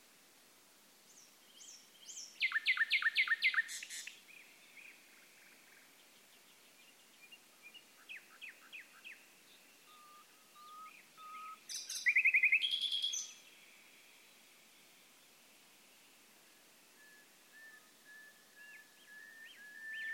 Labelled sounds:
Common Nightingale (Luscinia megarhynchos)
- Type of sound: song